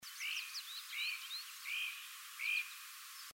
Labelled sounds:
Great Crested Flycatcher (Myiarchus crinitus)
- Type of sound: call
- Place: Charles Ilsley Park, Oakland County, Michigan, United States
- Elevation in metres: 280
- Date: 2016-05-18 09:00
- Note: prrrt call